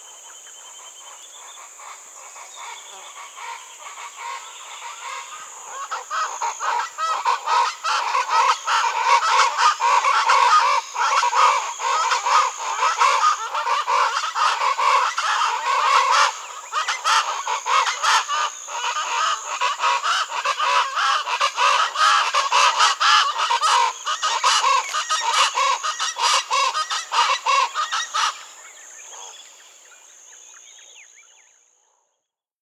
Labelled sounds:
Chestnut-winged Chachalaca (Ortalis garrula)
- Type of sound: song